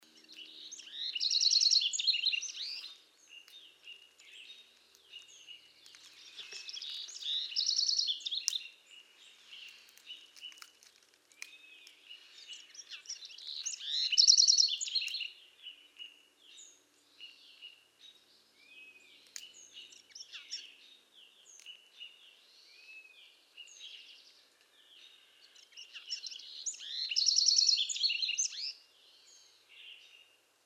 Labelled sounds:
House Wren (Troglodytes aedon)
- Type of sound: song
- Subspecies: cahooni
- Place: Mesa El Campanero, Yécora, Sonora, Mexico
- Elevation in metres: 2100
- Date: 2018-05-17 07:03
- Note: different from any recorded before (no 3)